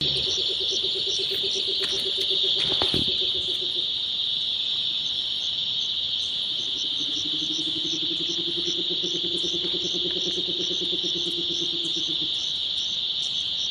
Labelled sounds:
Usambara Eagle-Owl (Bubo vosseleri)
- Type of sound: song
- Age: adult
- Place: Amani nature reserve, East Usambara, Tanga, Tanzania
- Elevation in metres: 900
- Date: 2022-11-14 11:17